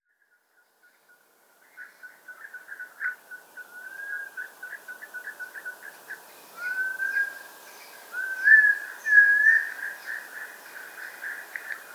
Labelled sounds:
Finsch's Rufous Thrush (Stizorhina finschi)
- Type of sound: song
- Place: Gola Rainforest NP, Sierra Leone
- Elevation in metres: 280
- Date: 2023-02-02 10:31